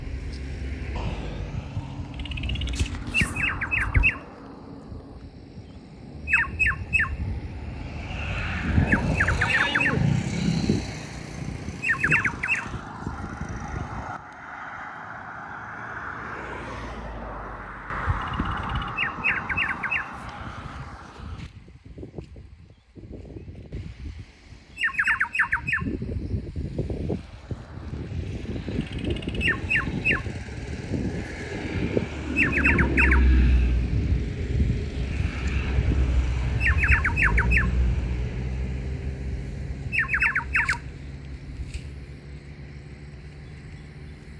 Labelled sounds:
Papyrus Gonolek (Laniarius mufumbiri)
- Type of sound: duet
- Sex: female, male
- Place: Rwampara (near Nyakagando), Mbarara, Western Region, Uganda
- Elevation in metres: 1400
- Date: 2022-07-15 09:30